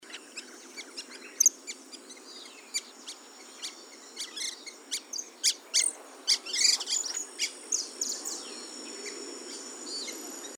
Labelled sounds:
Black-bellied Whistling Duck (Dendrocygna autumnalis)
- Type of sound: call
- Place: 10 km S Pocone on Transpantaneira, Mato Grosso, Brazil
- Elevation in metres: 115
- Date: 2011-02-23 05:40
- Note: Natural short calls from a pair as they flew by